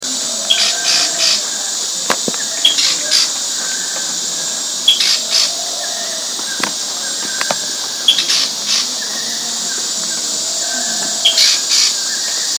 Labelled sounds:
Riverside Wren (Cantorchilus semibadius)
- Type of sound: call
- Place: Las Esquinas Rainforest Lodge, Puntarenas, Costa Rica
- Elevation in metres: 260
- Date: 2012-08-14 14:00